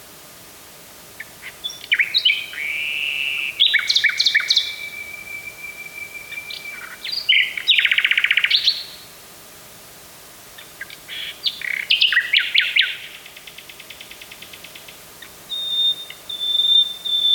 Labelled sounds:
Common Nightingale (Luscinia megarhynchos)
- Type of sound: song